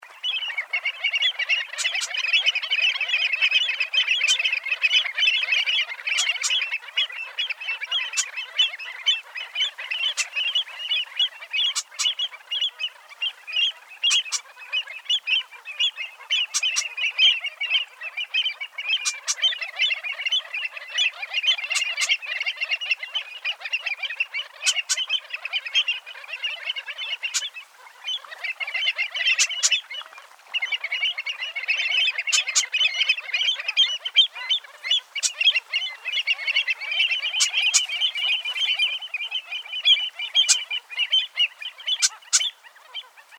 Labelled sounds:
American Avocet (Recurvirostra americana)
- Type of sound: flight call
- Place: Thermal, Imperial County, California, United States
- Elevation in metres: -60
- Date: 2015-05-13 16:04